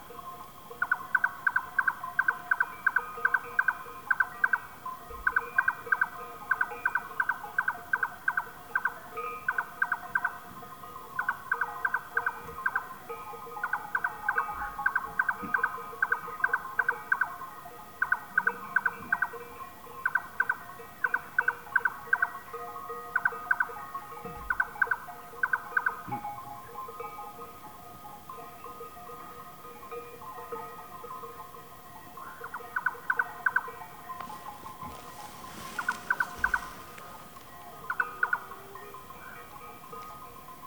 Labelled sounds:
Red-necked Nightjar (Caprimulgus ruficollis)
- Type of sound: song